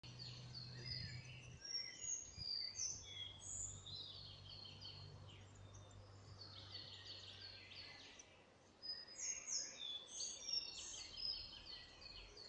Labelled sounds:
Collared Flycatcher (Ficedula albicollis)
- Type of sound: song
- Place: Petrovaradin, Južnobački okrug, Vojvodina, Serbia
- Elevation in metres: 480
- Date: 2018-05-10 13:00